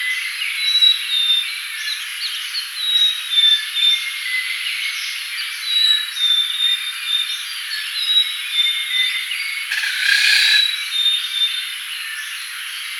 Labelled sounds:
Swynnerton's Robin (Swynnertonia swynnertoni)
- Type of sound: song
- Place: Vikongwa camp and general area, Ndundulu, Udzungwa Mts, Tanzania
- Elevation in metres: 1385
- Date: 2018-11-03 05:58
- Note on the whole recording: Volume increase using Audacity. Despite the noisy background (river) and the number of background species - I do feel it is rather easy to hear and pick out the distinct monotone three note song (sounds a bit sad)